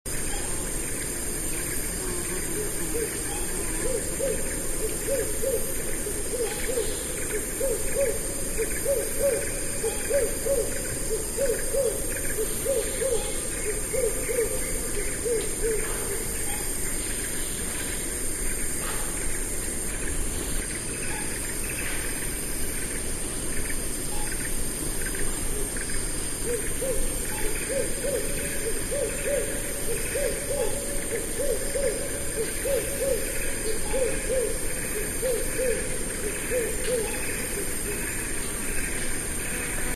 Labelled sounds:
White-crowned Hornbill (Berenicornis comatus)
- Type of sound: song
- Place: Batudaya, West Kalimantan, Borneo, Indonesia
- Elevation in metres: 60
- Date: 2000-04-09